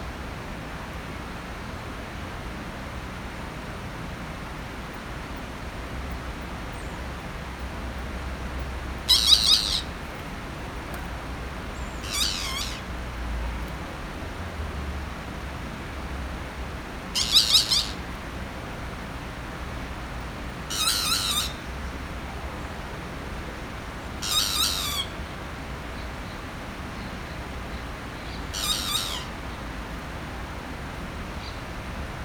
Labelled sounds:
Boat-billed Flycatcher (Megarynchus pitangua)
- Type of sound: call